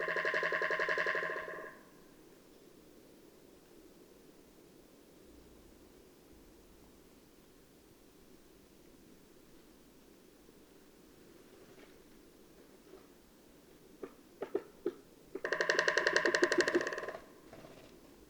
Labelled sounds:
Eurasian Three-toed Woodpecker (Picoides tridactylus)
- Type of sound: drumming